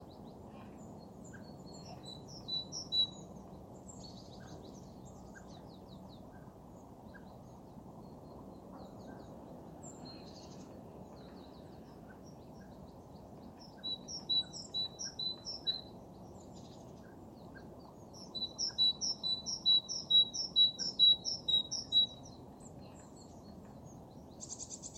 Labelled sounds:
Great Tit (Parus major)
- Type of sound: song
- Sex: male
- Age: adult
- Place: Stockholm, Stockholm Municipality, Stockholm County, Sweden
- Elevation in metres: 0
- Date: 2023-02-28 10:30